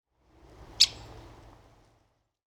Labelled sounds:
Great Spotted Woodpecker (Dendrocopos major)
- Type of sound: call
- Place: Cordes-sur-Ciel, Tarn, Occitanie, France
- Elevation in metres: 260
- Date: 2023-02-04 16:20
- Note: High-pass filtered. sd702 + pro mini parabolic + vxlr pro + pip